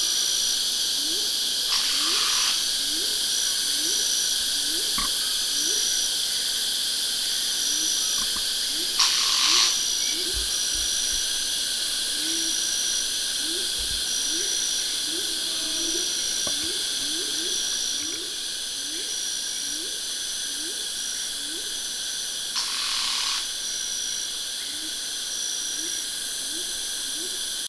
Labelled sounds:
Fire-maned Bowerbird (Sericulus bakeri)
- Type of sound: call